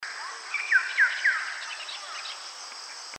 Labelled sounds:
Pied Cuckooshrike (Coracina bicolor)
- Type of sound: flight call
- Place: Toraut, Sulawesi, Indonesia
- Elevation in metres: 240
- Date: 2014-08-19 10:26
- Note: One of three birds flying around. Same group as on XC194158